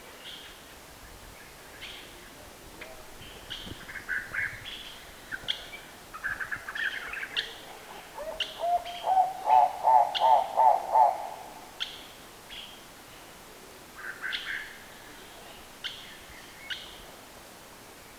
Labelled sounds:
Livingstone's Turaco (Tauraco livingstonii)
- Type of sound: song